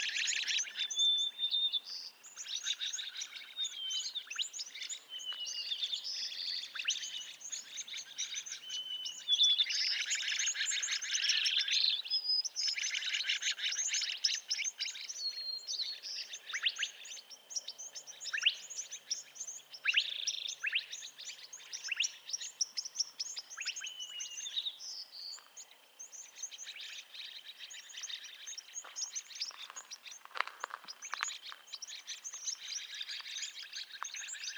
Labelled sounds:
Curve-billed Thrasher (Toxostoma curvirostre)
- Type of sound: call